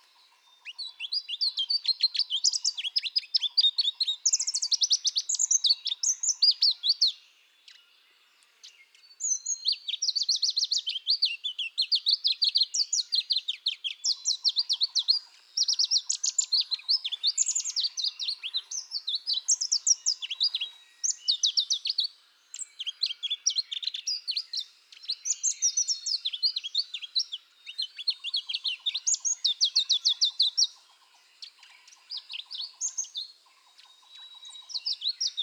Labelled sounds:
Pallas's Leaf Warbler (Phylloscopus proregulus)
- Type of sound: subsong